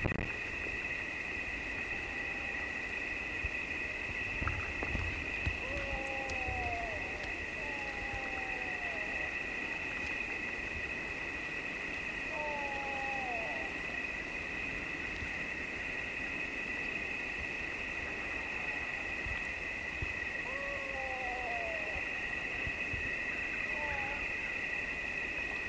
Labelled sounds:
Fea's Petrel (Pterodroma feae)